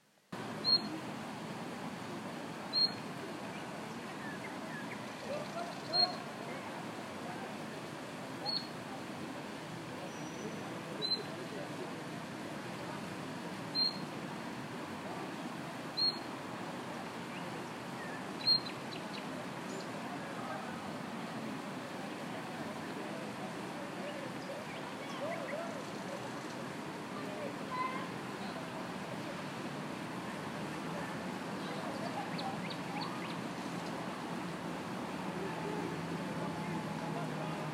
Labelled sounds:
Thrush Nightingale (Luscinia luscinia)
- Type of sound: call
- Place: Rabin Square/Malkhe Israel (near Tel Aviv-Yafo), Tel Aviv District, Israel
- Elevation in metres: 20
- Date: 2018-04-27 23:30
- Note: In the background a 2nd individual is singing. 3-4 individuals were at a small space around the pond in the southern part of Rabin Square. Singing and calling, up in the trees and hopping on the ground. Many people around